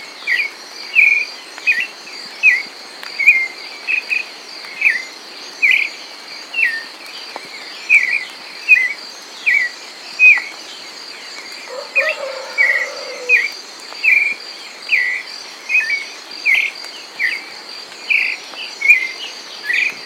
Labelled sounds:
Maranon Thrush (Turdus maranonicus)
- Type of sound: song